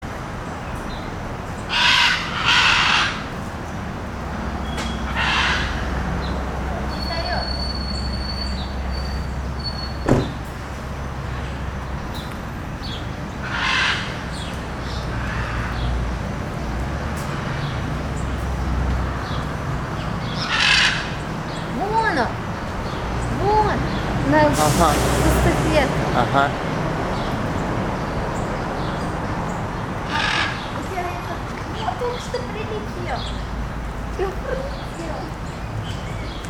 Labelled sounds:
Scarlet Macaw (Ara macao)
- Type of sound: call
- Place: near finca trancas entrance, Costa Rica
- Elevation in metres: 30
- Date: 2017-01-23 08:00